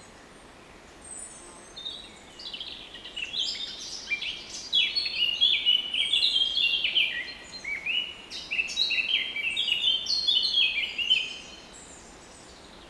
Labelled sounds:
Eurasian Blackcap (Sylvia atricapilla)
- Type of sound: song